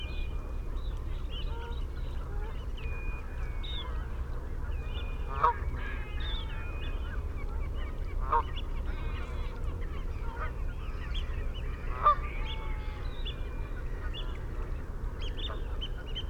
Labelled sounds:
Canada Goose (Branta canadensis)
- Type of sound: call
- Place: Suffolk Coastal District (near Gedgrave), Suffolk, England, United Kingdom
- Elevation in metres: 0
- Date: 2001-08-28
- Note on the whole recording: Canada goose soundscape ... Belpers Lagoon ... RSPB Havergate Island ... not filtered ... parabolic ... background noise ... and sheep